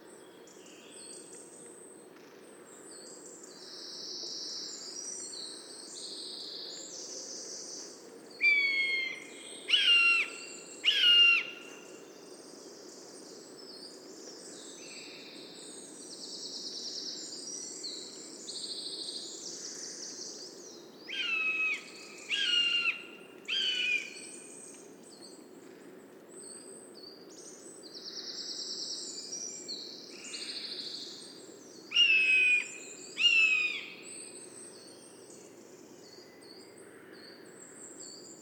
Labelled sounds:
Common Buzzard (Buteo buteo)
- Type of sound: begging call